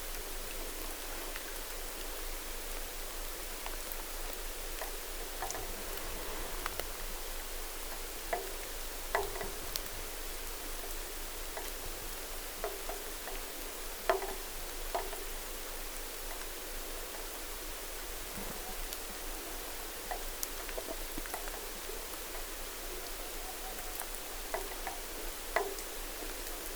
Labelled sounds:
Boreal Owl (Aegolius funereus)
- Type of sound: song